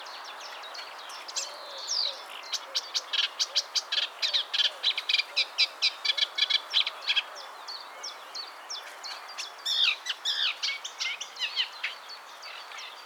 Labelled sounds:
Eurasian Reed Warbler (Acrocephalus scirpaceus)
- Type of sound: song
- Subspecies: scirpaceus
- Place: De Held, Groningen, Netherlands
- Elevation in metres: 0
- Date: 2022-05-10 19:00